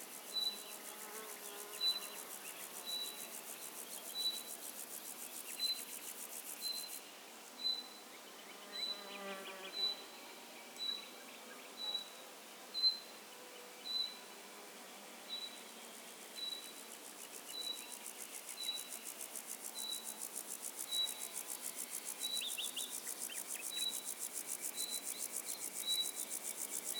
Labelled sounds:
Common Nightingale (Luscinia megarhynchos)
- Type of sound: call